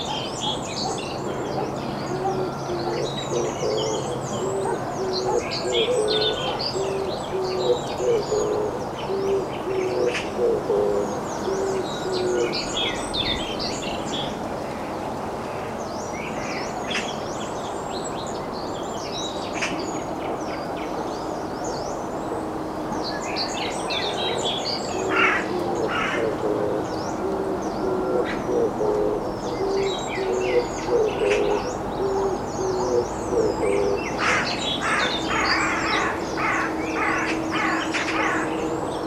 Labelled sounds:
Oriental Turtle Dove (Streptopelia orientalis)
- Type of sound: song